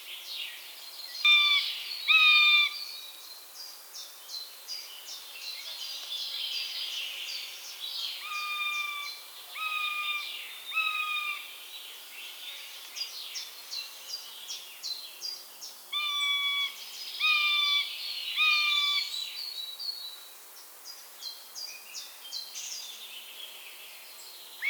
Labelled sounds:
Common Buzzard (Buteo buteo)
- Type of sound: call, flight call
- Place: Hagenheimer Wald near Hofstetten, Landsberg /Lech, Oberbayern, Bayern, Germany
- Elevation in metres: 700
- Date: 2016-07-03 09:30
- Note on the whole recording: On the edge of the forest two young Buzzards are calling from changing places. The adult Buzzard calls in 2:51